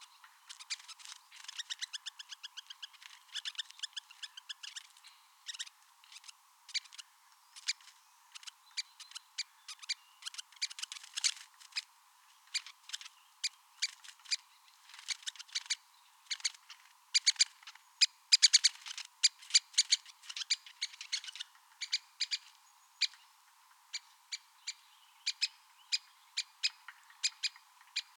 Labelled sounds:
Lesser Spotted Woodpecker (Dryobates minor)